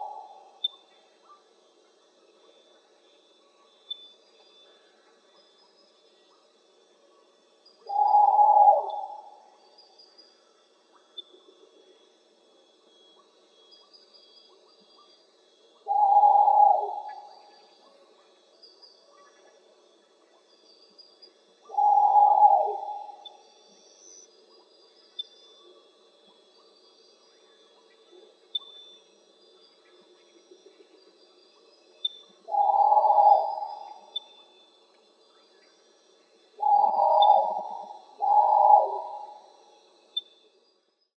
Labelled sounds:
Great Potoo (Nyctibius grandis)
- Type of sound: song